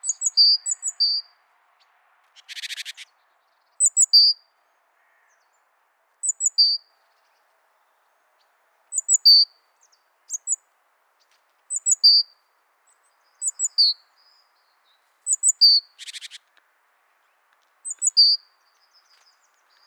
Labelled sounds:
Great Tit (Parus major)
- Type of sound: alarm call, call
- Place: beaver marsh behind Klingelbächel, near Thaining, Landsberg am Lech, Oberbayern, Bayern, Germany
- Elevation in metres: 650
- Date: 2024-02-05 08:25